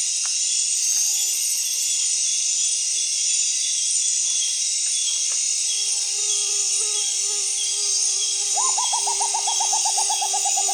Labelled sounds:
Rufous Potoo (Nyctibius bracteatus)
- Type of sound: song